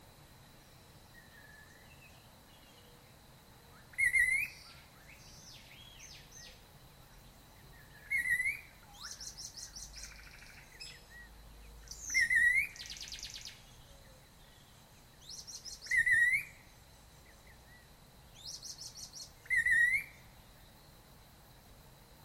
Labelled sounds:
Watkins's Antpitta (Grallaria watkinsi)
- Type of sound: call?
- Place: San Antonio road, Catacocha, Loja, Ecuador
- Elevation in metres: 1470
- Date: 2011-05-30 9:04
- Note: After playback. Distance to mic. 9m